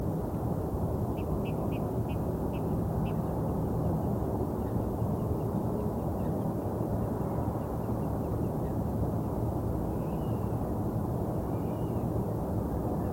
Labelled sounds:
Water Rail (Rallus aquaticus)
- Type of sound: call, nocturnal flight call, song
- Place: Driel, Overbetuwe, Gelderland, Netherlands
- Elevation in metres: 10
- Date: 2020-03-18 03:30